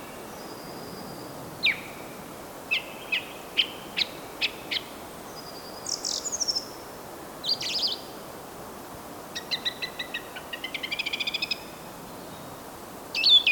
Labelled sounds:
Song Thrush (Turdus philomelos)
- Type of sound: song